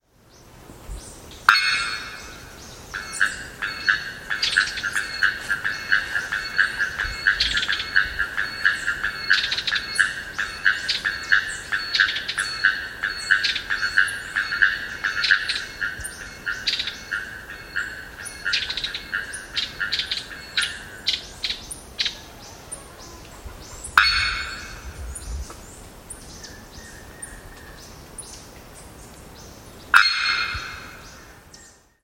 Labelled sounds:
Bearded Bellbird (Procnias averano)
- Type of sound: song
- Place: Rio Grande forest reserve, Bolívar, Venezuela
- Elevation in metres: 160
- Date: 2015-02-07 00:00